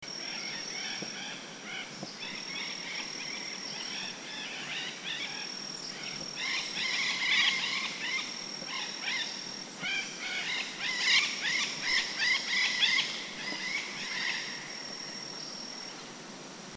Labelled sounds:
Red-shouldered Macaw (Diopsittaca nobilis)
- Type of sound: flight call
- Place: Taquara - Belmonte, Bahia, Brazil
- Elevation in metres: 220
- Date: 2018-04-04 06:30
- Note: FCF2444 - Fonoteca Casa da Floresta